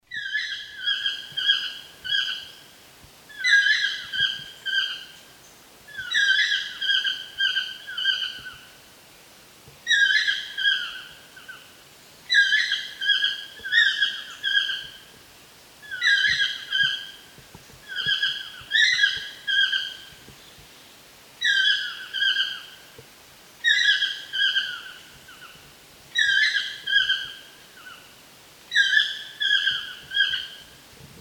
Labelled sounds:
Yellow-throated Toucan (Ramphastos ambiguus)
- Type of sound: call
- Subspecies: swainsonii
- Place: Finca Hartmann, Santa Clara, Chiriqui province, Panama
- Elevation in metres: 1500
- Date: 2012-03-03